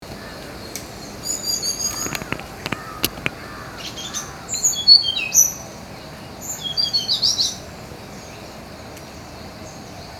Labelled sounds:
Tickell's Blue Flycatcher (Cyornis tickelliae)
- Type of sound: call, flight call, song
- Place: Indian Institute of Science Bangalore (near Bengaluru), Bangalore Urban, Karnataka, India
- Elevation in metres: 950
- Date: 2016-09-28 07:00